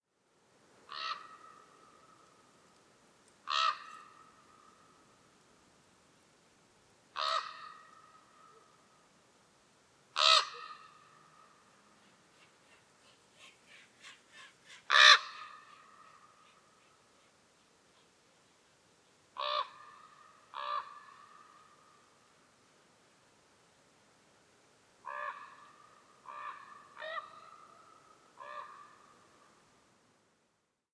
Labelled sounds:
Northern Raven (Corvus corax)
- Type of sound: flight call
- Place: Umeå stad, Västerbottens län, Sweden
- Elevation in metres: 10
- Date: 2022-03-01 08:00